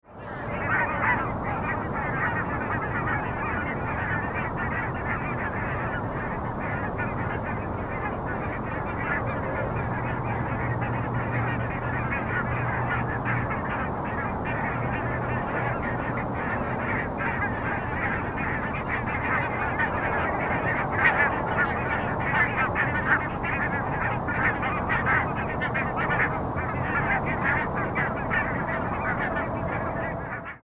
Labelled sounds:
Barnacle Goose (Branta leucopsis)
- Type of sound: flight call, nocturnal flight call
- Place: Helsinki, Helsinki, Uusimaa, Finland
- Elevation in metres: 40
- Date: 2019-04-21 01:35